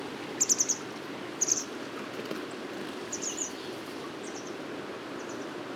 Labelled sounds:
Grey Wagtail (Motacilla cinerea)
- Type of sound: call
- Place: Dongyin Vegetation Garden, Taiwan
- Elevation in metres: 20
- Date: 2021-04-18 09:30